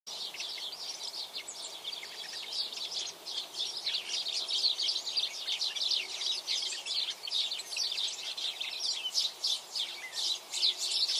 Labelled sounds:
House Sparrow (Passer domesticus)
- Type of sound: song
- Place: universidad pablo olavide, sevilla, andalucía, Spain
- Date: 2016-03-04
- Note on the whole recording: Corro de machos cortejando a una hembra. Este campus universitario cuenta con decenas de especies de aves a pesar de estar muy cerca de la ciudad. El motivo es que hay varios microhábitat como dos pequeñas lagunas temporales con su vegetación riparia irrigadas por un canal, dos bosquetes de pinos, alguna pradera y los propios edificios que que también favorecen a la vida rodeados como están de entorno natural